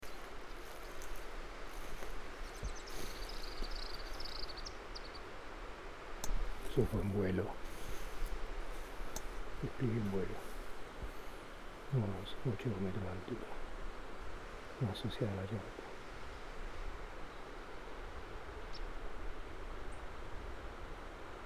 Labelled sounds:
Buff-winged Cinclodes (Cinclodes fuscus)
- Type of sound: song
- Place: Valle Challhuaco, Bariloche (PN Nahuel Huapi), Río Negro, Argentina
- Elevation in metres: 1500
- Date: 2015-10-20 00:00
- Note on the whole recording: López-Lanús (2019) Lenga Cinclodes. BLL476/49 (VN). Forest flight display song (nuptial)